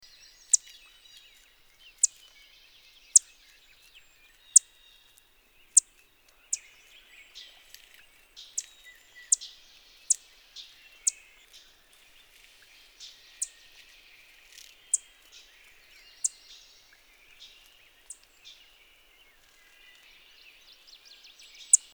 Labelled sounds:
Tennessee Warbler (Leiothlypis peregrina)
- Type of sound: call
- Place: Beardsley Brook Road, Aroostook Co., Maine, United States
- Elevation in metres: 230
- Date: 2011-05-29 08:00
- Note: in response to playback; calls from the same bird as XC78895